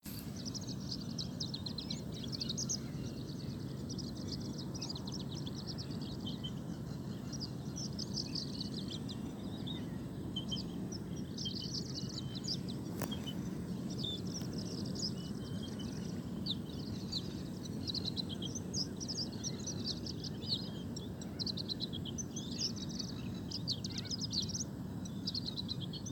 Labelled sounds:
Horsfield's Bush Lark (Mirafra javanica)
- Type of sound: song
- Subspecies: soderbergi
- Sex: male
- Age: adult
- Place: Berrimah, City of Darwin, Northern Territory, Australia
- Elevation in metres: 40
- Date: 2022-11-12 07:44
- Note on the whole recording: many birds singing from low, rounded termite mounds in grass field, though the individual singing in this recording was on the ground hidden from view by short grasses